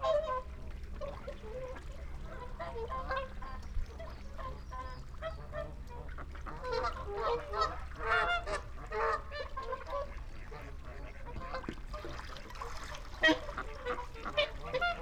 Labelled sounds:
Whooper Swan (Cygnus cygnus)